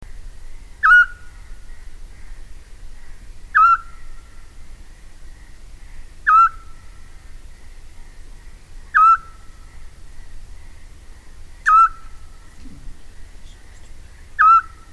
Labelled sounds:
Eurasian Scops Owl (Otus scops)
- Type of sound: song
- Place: F34 - CAZEVIEILLE, Courtas, France
- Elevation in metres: 350
- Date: 2010-06-05